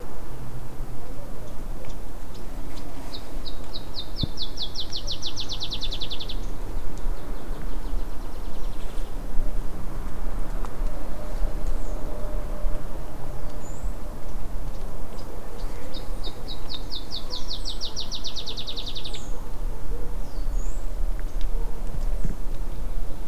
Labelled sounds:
Black-crested Warbler (Myiothlypis nigrocristata)
- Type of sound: song
- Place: Reserva Natural La Cabaña, Tunja, Boyacá, Colombia
- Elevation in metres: 2900
- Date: 2019-04-20 8:15